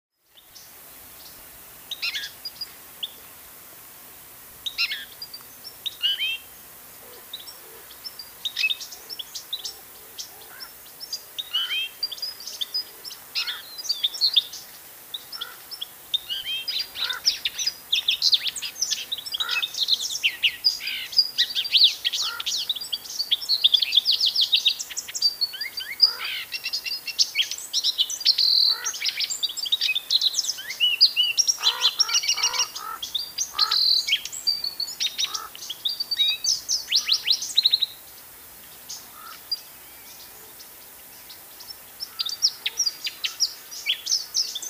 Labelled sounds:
Lawrence's Goldfinch (Spinus lawrencei)
- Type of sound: call, flight call, song
- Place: Otay Mountain, near Dulzura, San Diego County, California, United States
- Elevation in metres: 1000
- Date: 2020-02-27 07:40
- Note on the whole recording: last several calls in flight as it flew away, a second bird called a little